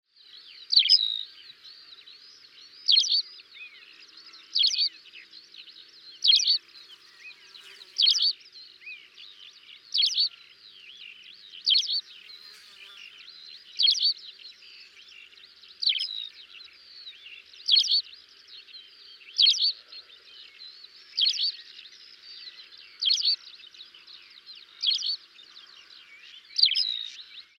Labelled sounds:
Tawny Pipit (Anthus campestris)
- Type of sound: song
- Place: Gmina Daszyna (near Jarochówek), łęczycki, województwo łódzkie, Poland
- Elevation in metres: 140
- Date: 2018-05-20 09:00